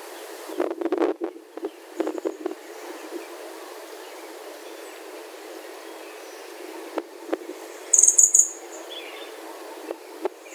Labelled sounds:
Red Fody (Foudia madagascariensis)